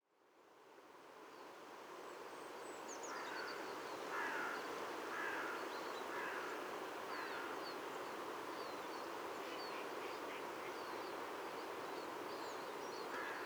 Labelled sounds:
Eurasian Siskin (Spinus spinus)
- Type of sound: call, flight call
- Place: Robertsfors Ö, Robertsfors Municipality, Västerbottens län, Sweden
- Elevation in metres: 0
- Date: 2023-09-25 07:00
- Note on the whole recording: Calls from flocks of diurnal migrants